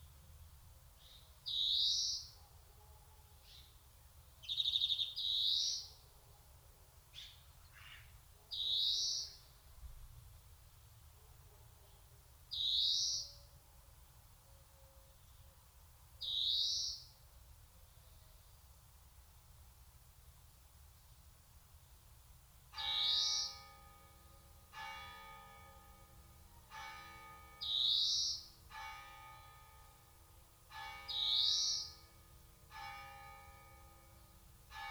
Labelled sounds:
European Greenfinch (Chloris chloris)
- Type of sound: song